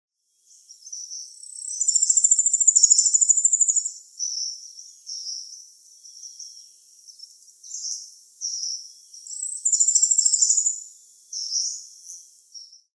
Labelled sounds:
Lemon-rumped Warbler (Phylloscopus chloronotus)
- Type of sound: song
- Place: NW of Pangot, Uttarakhand, India
- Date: 2019-04-13 07:00